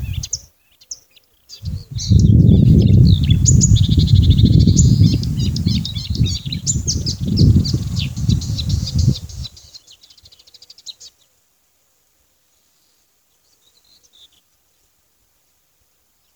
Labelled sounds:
Blyth's Reed Warbler (Acrocephalus dumetorum)
- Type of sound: song